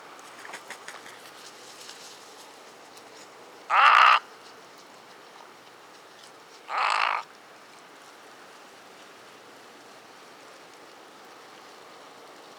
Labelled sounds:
Little Egret (Egretta garzetta)
- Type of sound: call, flight call
- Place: Arrondissement d'Arles (near Arles), Bouches-du-Rhône, Provence-Alpes-Côte d'Azur, France
- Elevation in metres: 0
- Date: 2023-03-31 08:30